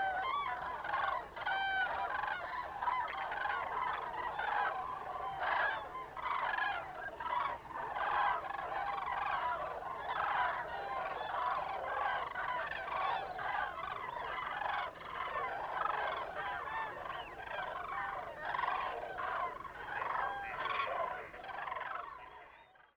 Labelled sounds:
Common Crane (Grus grus)